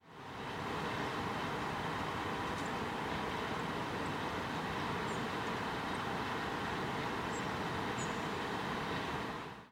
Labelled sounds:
European Robin (Erithacus rubecula)
- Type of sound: nocturnal flight call
- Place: Montpellier, Hérault, Languedoc-Roussillon, France
- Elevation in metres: 50
- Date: 2020-10-25 00:30